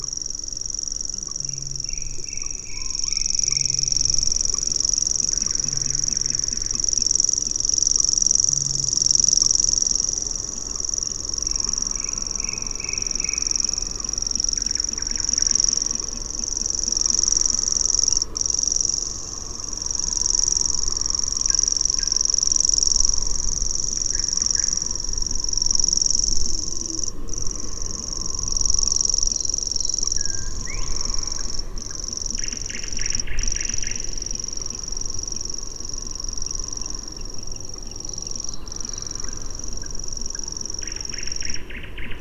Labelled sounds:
Common Grasshopper Warbler (Locustella naevia)
- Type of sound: song
- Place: Dalbyviken, Uppland, Sweden
- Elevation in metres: 0
- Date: 2019-05-25 23:10
- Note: Bird approx. 100 m away on the other side of a field. Heavy clouds, sometimes drizzle, slight wind, 12C. Telinga parabola with mono mic. No filtering